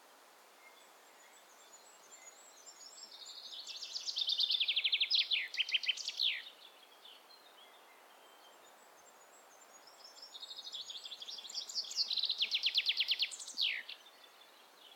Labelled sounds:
Common Chaffinch (Fringilla coelebs)
- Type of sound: song